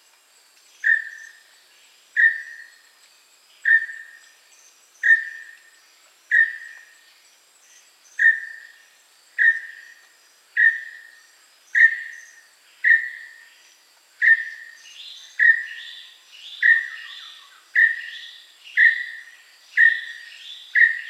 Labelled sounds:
Blue-eared Barbet (Psilopogon duvaucelii)
- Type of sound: call